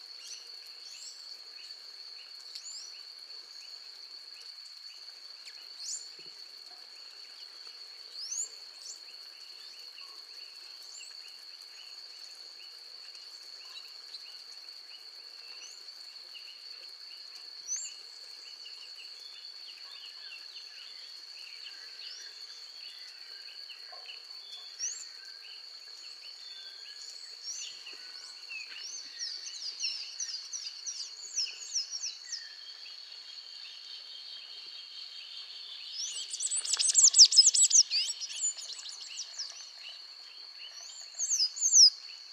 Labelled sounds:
Sayaca Tanager (Thraupis sayaca)